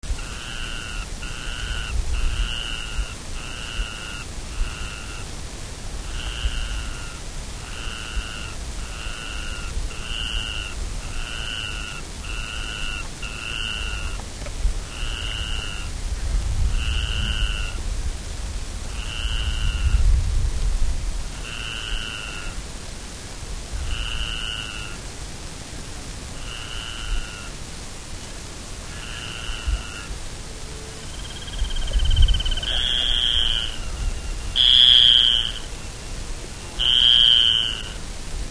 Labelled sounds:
Ocellated Crake (Micropygia schomburgkii)
- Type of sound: duet, song
- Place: Aguará Ñu, Canindeyú, Paraguay
- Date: 1997-12-08
- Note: After playback. One bird 'singing' softly. At the end another bird gives a trill, which causes the first bird to start singing much louder